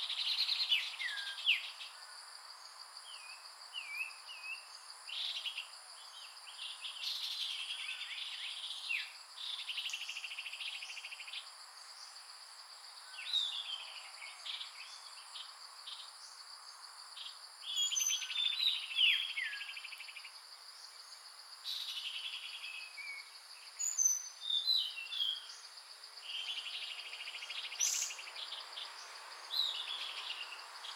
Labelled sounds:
Common Iora (Aegithina tiphia)